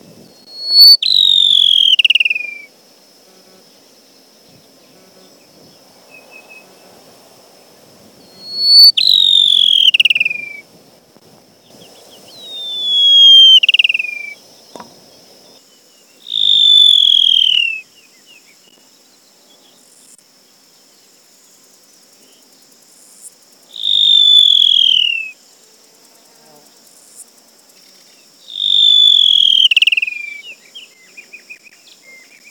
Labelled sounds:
African Rock Pipit (Anthus crenatus)
- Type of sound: song
- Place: Prynnsberg, Groblershoop, Northern Cape, South Africa
- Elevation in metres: 1100
- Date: 2018-01-23 09:30